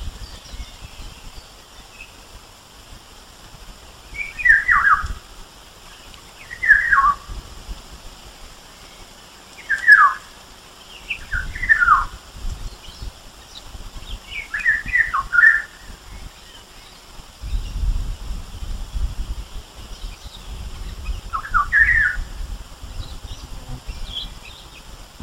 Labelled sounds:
Eurasian Golden Oriole (Oriolus oriolus)
- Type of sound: song